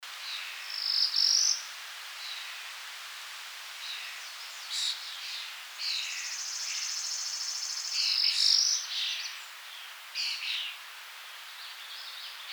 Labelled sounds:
Cerulean Warbler (Setophaga cerulea)
- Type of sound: song
- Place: Kettle Moraine State Park, North Unit, Wisconsin, United States
- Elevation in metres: 320
- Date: 2016-06-05 14:38
- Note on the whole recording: Two-part, lazy song. Same individual as XC320316 and XC320321